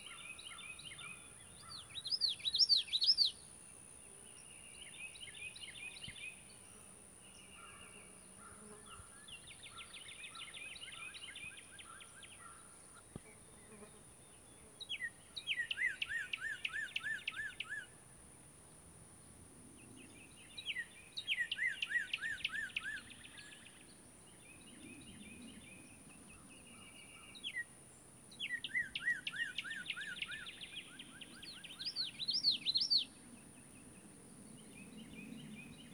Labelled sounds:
Common Yellowthroat (Geothlypis trichas)
- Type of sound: song